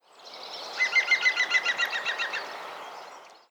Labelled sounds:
European Green Woodpecker (Picus viridis)
- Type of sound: song
- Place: Rabat-les-Trois-Seigneurs, Ariège, Occitanie, France
- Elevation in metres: 600
- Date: 2020-02-09 09:50
- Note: Probably same bird as XC545339 and XC545399. Possibly an intermediate Picus viridis x P. sharpei (even though it sounds viridis-like)